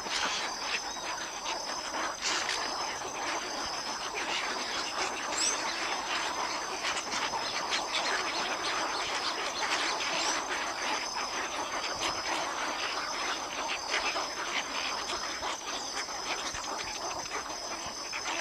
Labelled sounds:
Western Cattle Egret (Bubulcus ibis)
- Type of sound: flock cal